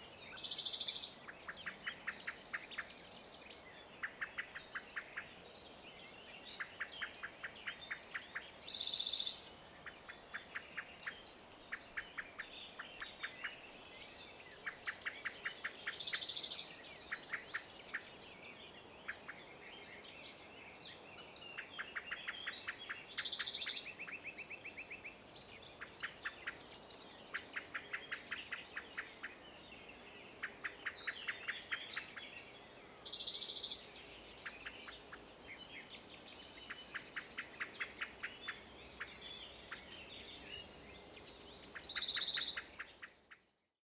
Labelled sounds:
Western Bonelli's Warbler (Phylloscopus bonelli)
- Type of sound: song